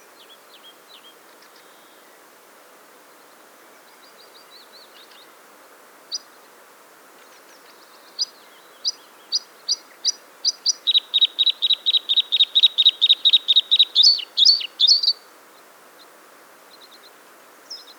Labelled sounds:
Bluethroat (Luscinia svecica)
- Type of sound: song